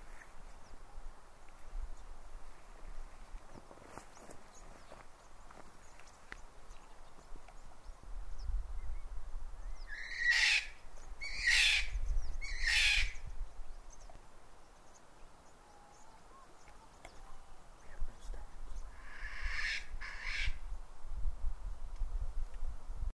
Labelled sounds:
Harwood's Spurfowl (Pternistis harwoodi)
- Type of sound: call